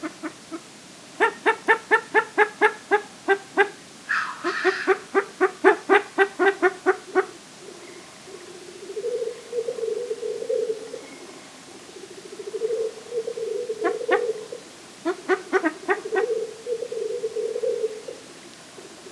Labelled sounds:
Black Grouse (Lyrurus tetrix)
- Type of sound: song